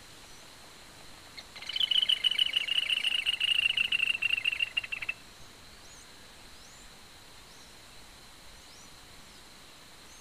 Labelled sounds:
Krattrikse (Laterallus viridis)
- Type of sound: song